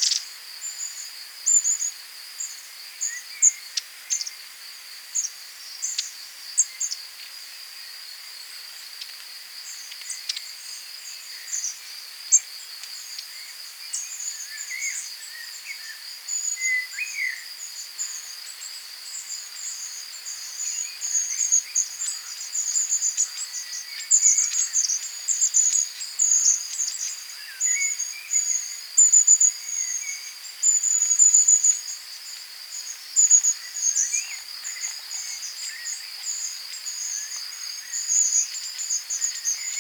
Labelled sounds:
Long-tailed Tit (Aegithalos caudatus)
- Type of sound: call